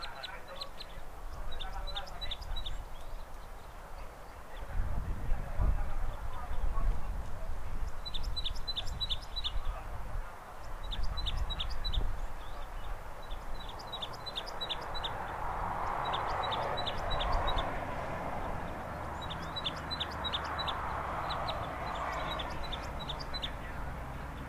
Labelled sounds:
Great Tit (Parus major)